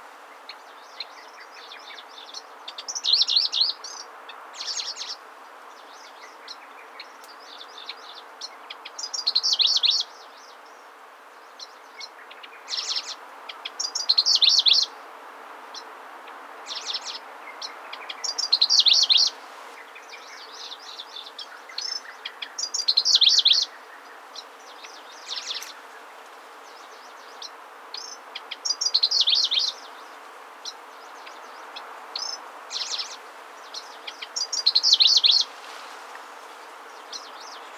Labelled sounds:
Styan's Grasshopper Warbler (Helopsaltes pleskei)
- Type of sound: song